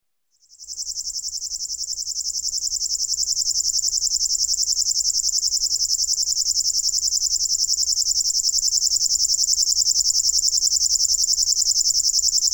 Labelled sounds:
River Warbler (Locustella fluviatilis)
- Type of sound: song
- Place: Säyhtee, Iitti, Finland
- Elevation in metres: 80
- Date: 1986-06-17